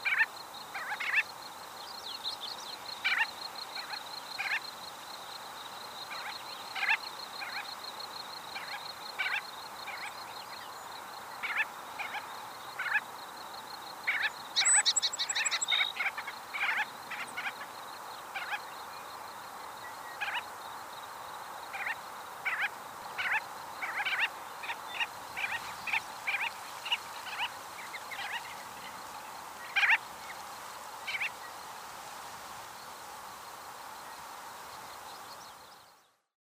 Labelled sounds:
Gull-billed Tern (Gelochelidon nilotica)